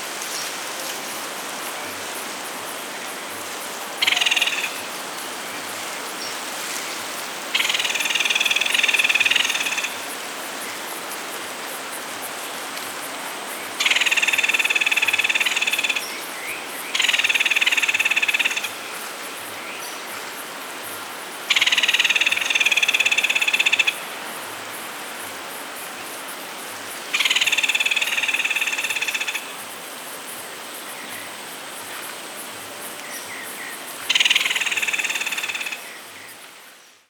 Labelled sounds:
Red-crowned Woodpecker (Melanerpes rubricapillus)
- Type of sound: call